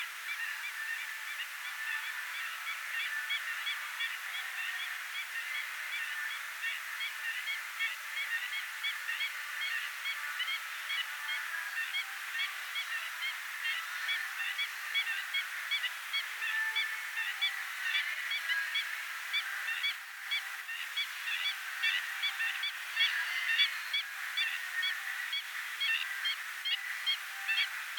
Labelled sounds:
Black-winged Stilt (Himantopus himantopus)
- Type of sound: nocturnal flight call
- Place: Plaça Vila VNG - Catalunya, Spain
- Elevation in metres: 20
- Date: 2022-05-28 02:45